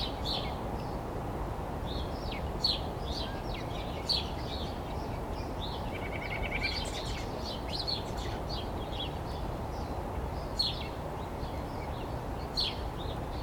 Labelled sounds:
White-breasted Nuthatch (Sitta carolinensis)